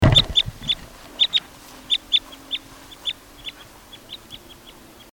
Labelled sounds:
Parrot Crossbill (Loxia pytyopsittacus)
- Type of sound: flight call
- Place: Örudden, Torö, Sweden
- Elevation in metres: 0
- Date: 2020-09-30 11:52